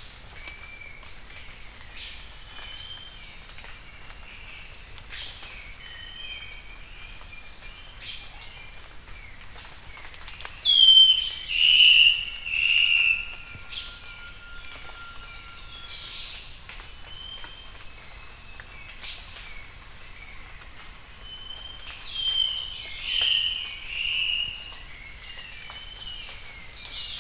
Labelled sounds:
Black-spotted Bare-eye (Phlegopsis nigromaculata)